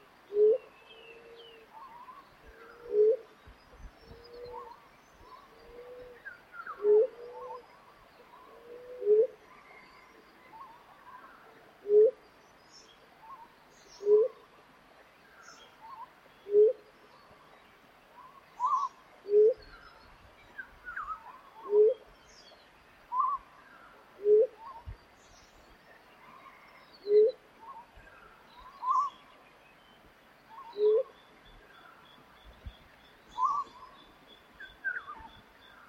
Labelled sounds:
Wetar Ground Dove (Pampusana hoedtii)
- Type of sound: km from Indonesia in East Timor. ? song